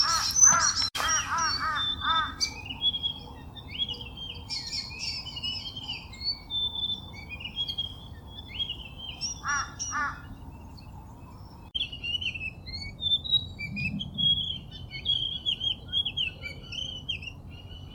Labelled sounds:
Mangrove Gerygone (Gerygone levigaster)
- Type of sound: song
- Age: adult
- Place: Nudgee Beach, Brisbane City, Queensland, Australia
- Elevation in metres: 0
- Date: 2021-04-15 08:30
- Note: Two birds amalgamated into one taping, some noise reduction & amplification applied via Audacity